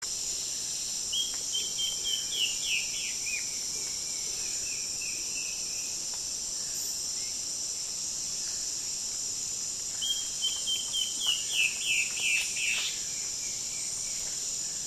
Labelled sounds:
Imeri Warbling Antbird (Hypocnemis flavescens)
- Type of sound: song
- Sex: male
- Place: San Rafael, El Encanto, Amazonas, Colombia
- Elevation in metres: 140
- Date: 2017-02-09 09:00